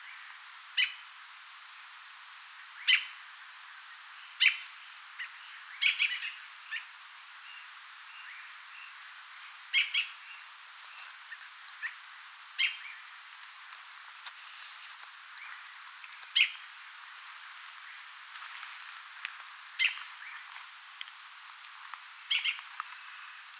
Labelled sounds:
Yellow-streaked Greenbul (Phyllastrephus flavostriatus)
- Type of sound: call
- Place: Suni camp, Chita Forest, southern Udzungwa Scarp, Tanzania
- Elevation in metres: 1630
- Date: 2019-07-08 10:46